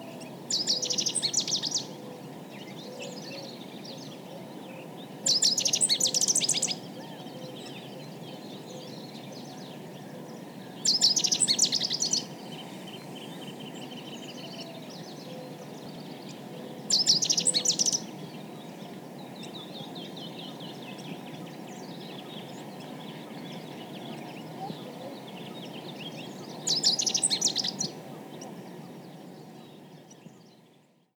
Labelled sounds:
Rufous-crowned Sparrow (Aimophila ruficeps)